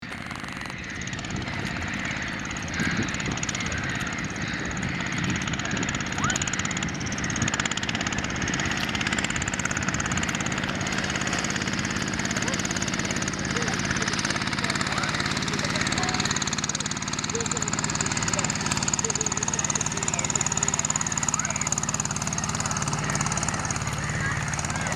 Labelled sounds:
Mute Swan (Cygnus olor)
- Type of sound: call
- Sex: female, male
- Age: adult
- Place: Medyn, Pidvolochys'kyi district, Ternopil's'ka oblast, Ukraine
- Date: 2021-04-18 18:20